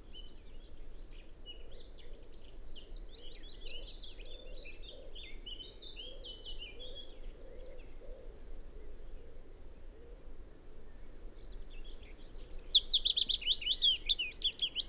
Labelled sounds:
Willow Warbler (Phylloscopus trochilus)
- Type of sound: song